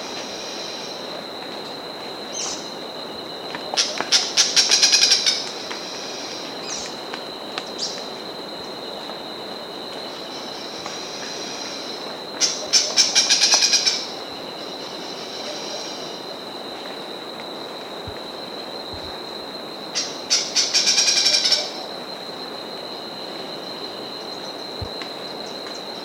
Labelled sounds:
Lineated Foliage-gleaner (Syndactyla subalaris)